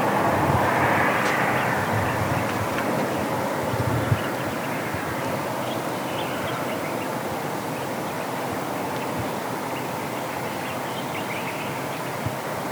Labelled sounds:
Blakiston's Fish Owl (Bubo blakistoni)
- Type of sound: song